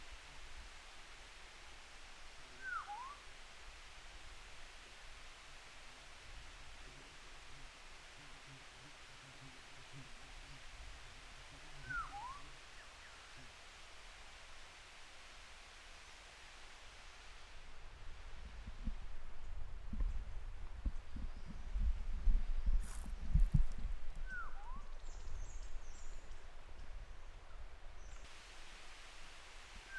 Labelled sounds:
Sao Tome Oriole (Oriolus crassirostris)
- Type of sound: song
- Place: Bom Successo, Sao Tome
- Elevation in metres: 1200
- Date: 2013-04-11 09:30
- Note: Sao Tome Oriole has a repertoire of about 4 sounds. This is its song as far as I can tell. It is uttered from higher canopy